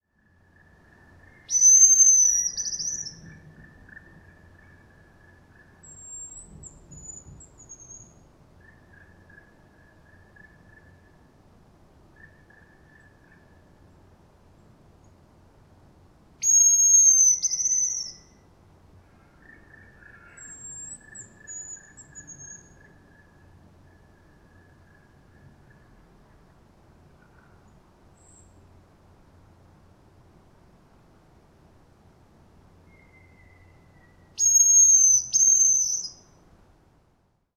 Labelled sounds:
Hazel Grouse (Tetrastes bonasia)
- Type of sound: duet, song
- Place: Bådahällan, Umeå Municipality, Västerbotten County, Sweden
- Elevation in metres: 0
- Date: 2023-02-08 07:30